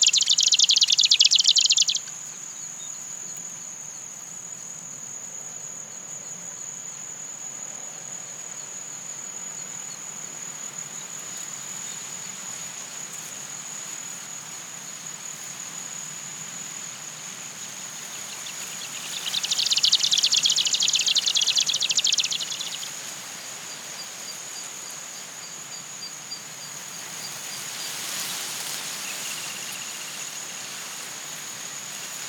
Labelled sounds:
Marsh Grassbird (Helopsaltes pryeri)